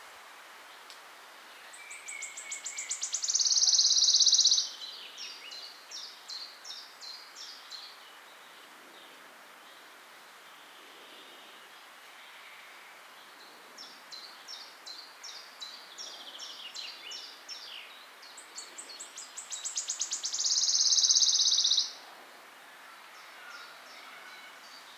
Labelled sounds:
Wood Warbler (Phylloscopus sibilatrix)
- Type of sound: song
- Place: Schiermonnikoog, Schiermonnikoog, Friesland, Netherlands
- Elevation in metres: 10
- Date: 2014-05-02 16:00